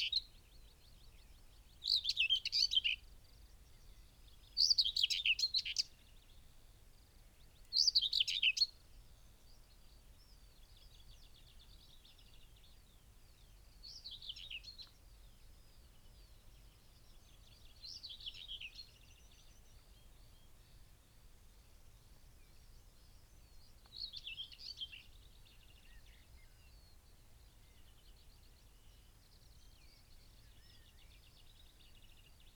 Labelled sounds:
Common Whitethroat (Curruca communis)
- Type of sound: song